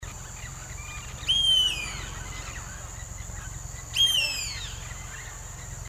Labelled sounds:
Grey-lined Hawk (Buteo nitidus)
- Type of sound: call
- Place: Bosque La Tominejo; Vd La Tominejo - Milán, Caquetá, Colombia
- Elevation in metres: 260
- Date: 2021-08-08 17:00